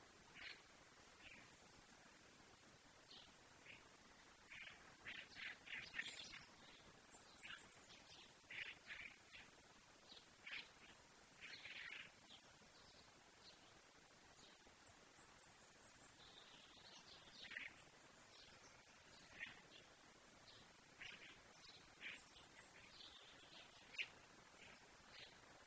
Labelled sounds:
Common Starling (Sturnus vulgaris)